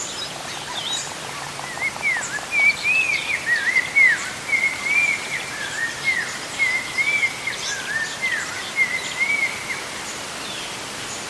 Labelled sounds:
Black-crowned Tchagra (Tchagra senegalus)
- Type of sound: song
- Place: Cusseque Campsite, Chitembo, Bié, Angola
- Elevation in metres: 1600
- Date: 2020-01-12 08:30
- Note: Recorded in open Miombo woodland. Our beloved camp bird